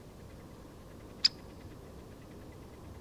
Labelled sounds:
Great Spotted Woodpecker (Dendrocopos major)
- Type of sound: flight call, nocturnal flight call
- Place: Arrondissement de Caen (near Feuguerolles-Bully), Calvados, Normandie, France
- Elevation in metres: 60
- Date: 2022-08-18 00:20
- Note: First time for me during an NFC recording